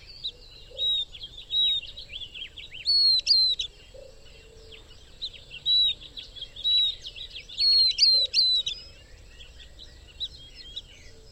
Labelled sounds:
Northern Beardless Tyrannulet (Camptostoma imberbe)
- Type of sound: song